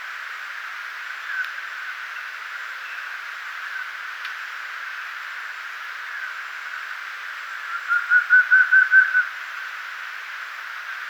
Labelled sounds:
Thicket Antpitta (Hylopezus dives)
- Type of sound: song